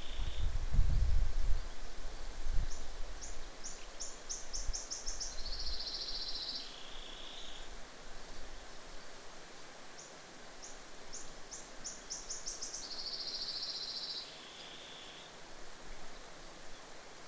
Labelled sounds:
Knysna Warbler (Bradypterus sylvaticus)
- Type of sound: song